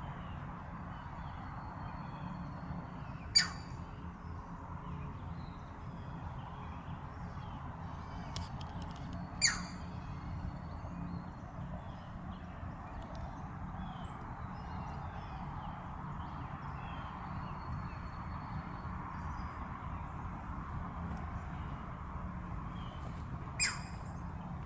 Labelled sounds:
Green Heron (Butorides virescens)
- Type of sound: call